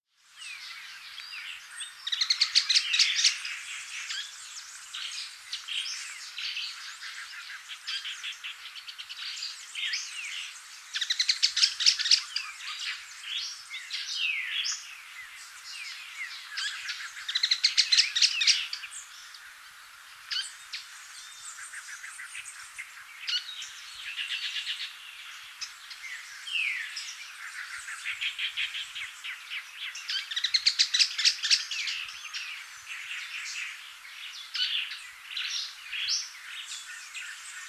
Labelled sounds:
Necklaced Spinetail (Synallaxis stictothorax)
- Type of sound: call
- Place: Bosque Pomac, Lambayeque, Peru
- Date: 2007-12-24 09:50
- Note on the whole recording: ID certainty 100%. (Archiv. tape 521 side A track 19 seq. A)